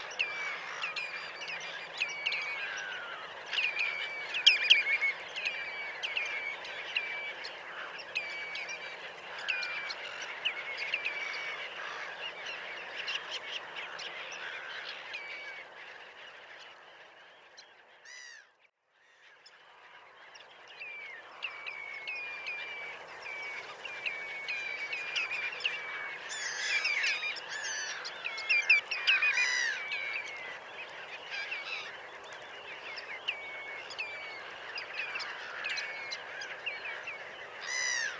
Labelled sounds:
Common Redshank (Tringa totanus)
- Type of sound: call